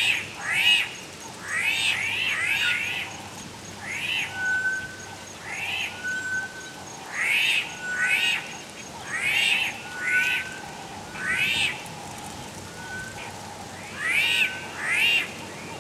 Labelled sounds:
Tropical Boubou (Laniarius major)
- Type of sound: call